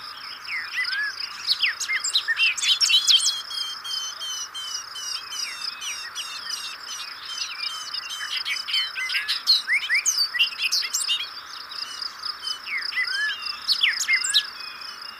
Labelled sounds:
Bobolink (Dolichonyx oryzivorus)